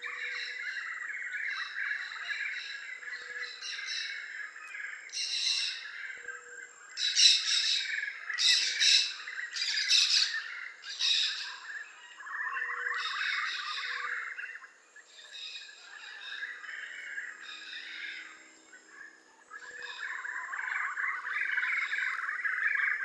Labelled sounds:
Black-fronted Nunbird (Monasa nigrifrons)